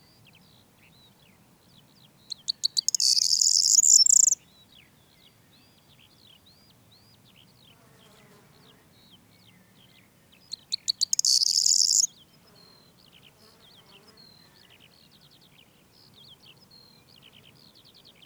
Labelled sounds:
Corn Bunting (Emberiza calandra)